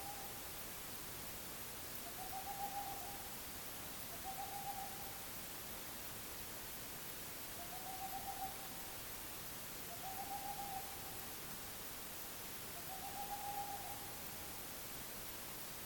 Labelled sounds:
Boreal Owl (Aegolius funereus)
- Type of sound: song